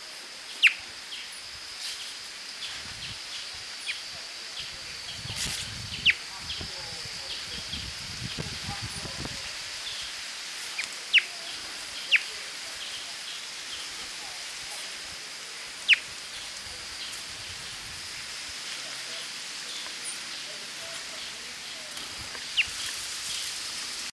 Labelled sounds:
Rufous-margined Antwren (Herpsilochmus rufimarginatus)